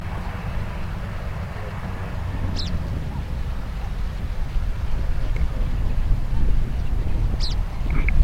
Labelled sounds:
Richard's Pipit (Anthus richardi)
- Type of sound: call
- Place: Dibba Al Fujairah, Fujairah, United Arab Emirates
- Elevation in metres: 20
- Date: 2017-02-01 15:30